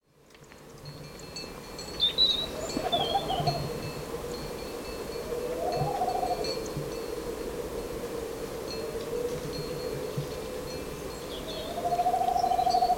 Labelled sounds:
Tawny Owl (Strix aluco)
- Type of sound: song
- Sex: male
- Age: adult
- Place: Zone, Provincia di Brescia, Lombardia, Italy
- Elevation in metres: 1000
- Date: 2020-10-31 17:38